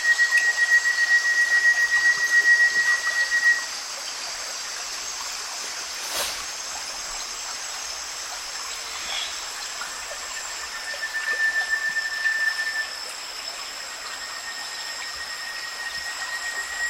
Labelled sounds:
Shining Flycatcher (Myiagra alecto)
- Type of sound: song